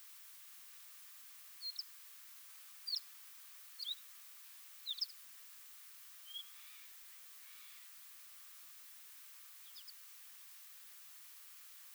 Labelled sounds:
Temminck's Lark (Eremophila bilopha)
- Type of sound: call
- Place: Gleib Djane, Western Sahara, Morocco
- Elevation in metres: 70
- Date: 2023-12-31 10:00